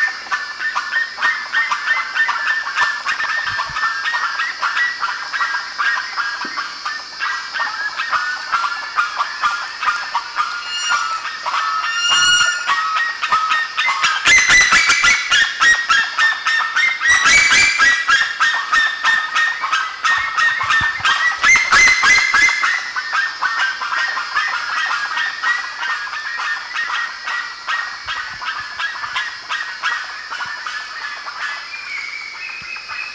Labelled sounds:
Cauca Guan (Penelope perspicax)
- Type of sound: alarm call